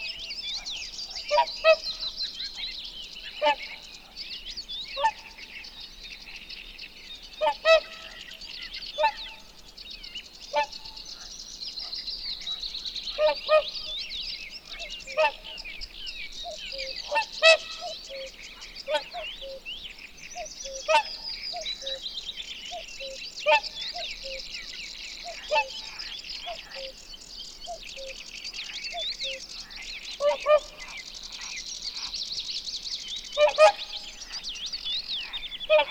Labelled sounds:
Whooper Swan (Cygnus cygnus)
- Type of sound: alarm call